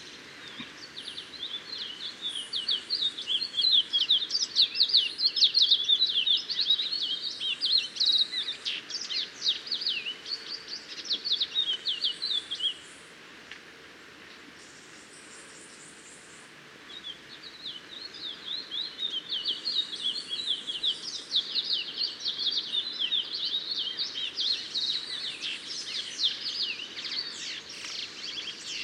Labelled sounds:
Variable Seedeater (Sporophila corvina)
- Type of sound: song